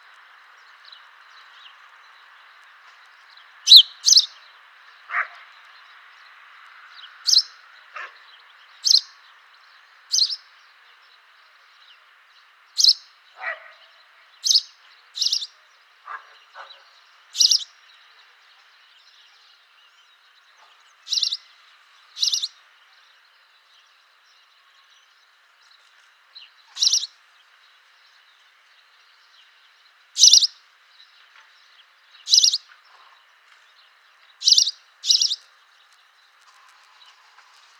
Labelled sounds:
House Sparrow (Passer domesticus)
- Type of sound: song